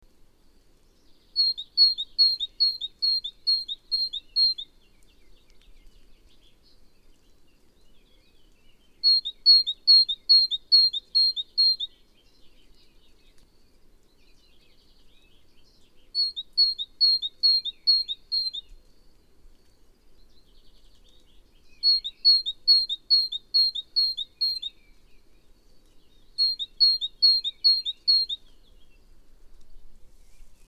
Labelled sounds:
Great Tit (Parus major)
- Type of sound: call
- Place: F65 - GEDRE, Ayrues, France
- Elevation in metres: 1200
- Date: 2010-05-28